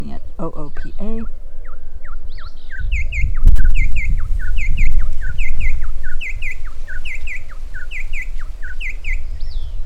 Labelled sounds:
Venezuelan Troupial (Icterus icterus)
- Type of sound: song
- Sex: female
- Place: Cabo Rojo National Wildlife Refuge, Cabo Rojo, Puerto Rico
- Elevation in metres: 20
- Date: 2013-05-31 06:10